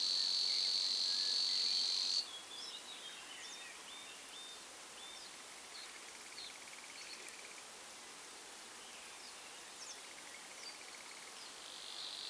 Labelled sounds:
Savi's Warbler (Locustella luscinioides)